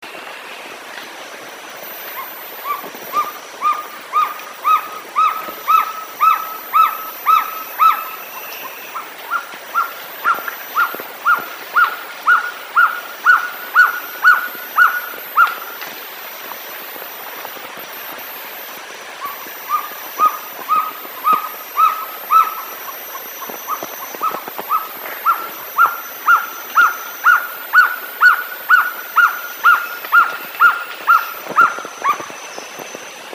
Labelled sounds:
Amazonian Trogon (Trogon ramonianus)
- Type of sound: song
- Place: Nova Canaã do Norte, State of Mato Grosso, Brazil
- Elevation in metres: 280
- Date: 2011-05-05 06:30